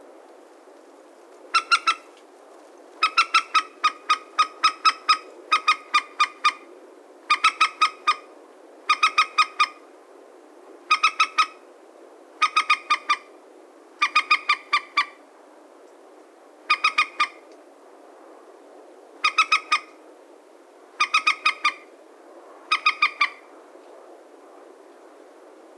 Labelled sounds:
Common Moorhen (Gallinula chloropus)
- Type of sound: call